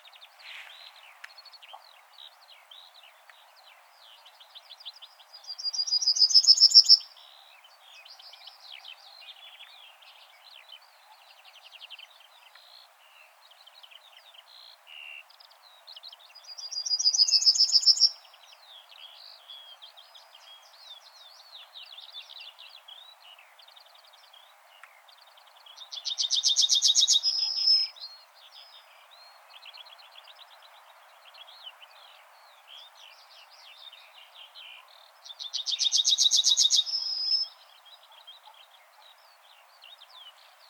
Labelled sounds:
Yellowhammer (Emberiza citrinella)
- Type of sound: song